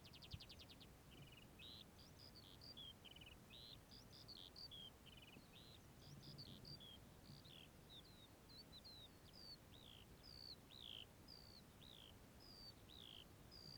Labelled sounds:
Eurasian Skylark (Alauda arvensis)
- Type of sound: song